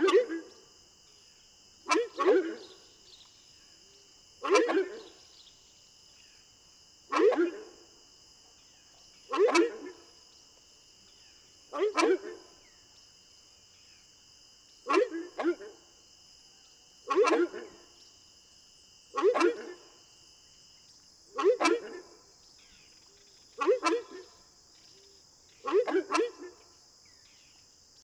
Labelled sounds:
Horned Screamer (Anhima cornuta)
- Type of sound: call